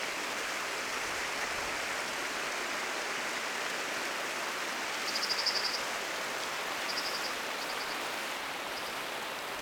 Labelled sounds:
American Dipper (Cinclus mexicanus)
- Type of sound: call
- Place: Little Belt Mountains, Dry Wolf Creek area, Judith Basin County, Montana, United States
- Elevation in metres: 1700
- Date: 2017-04-01 13:48